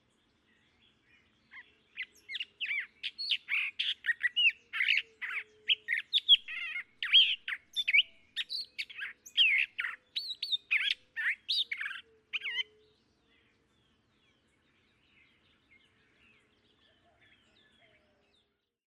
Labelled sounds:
Long-billed Thrasher (Toxostoma longirostre)
- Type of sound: song